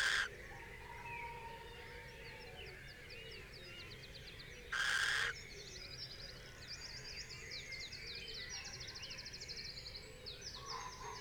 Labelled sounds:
Little Owl (Athene noctua)
- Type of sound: call